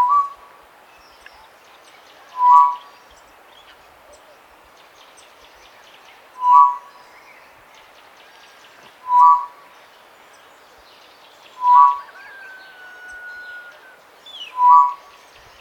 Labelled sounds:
Ethiopian Boubou (Laniarius aethiopicus)
- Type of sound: song